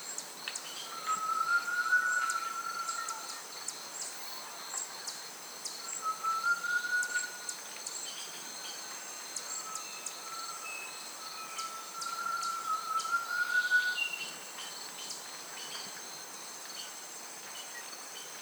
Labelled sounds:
Thicket Antpitta (Hylopezus dives)
- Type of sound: song